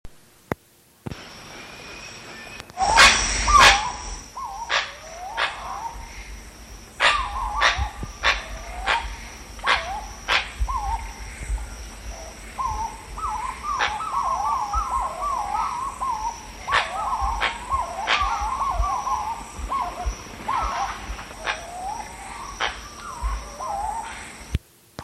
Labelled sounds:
Curl-crested Aracari (Pteroglossus beauharnaisii)
- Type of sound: song